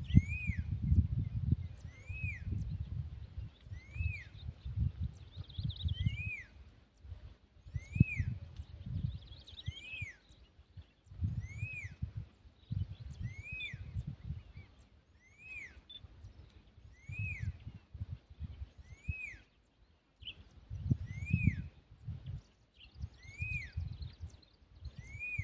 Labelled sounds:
Friedmann's Lark (Mirafra pulpa)
- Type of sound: song